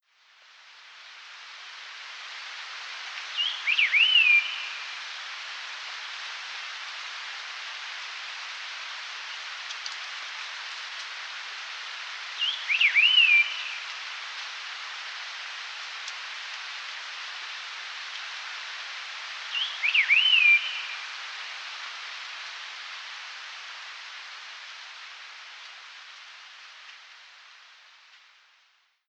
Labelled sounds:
Black-faced Laughingthrush (Trochalopteron affine)
- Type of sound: subsong
- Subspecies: oustaleti
- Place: Pianma road, Nujiang, Yunnan, China
- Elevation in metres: 2900
- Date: 2019-12-28 10:00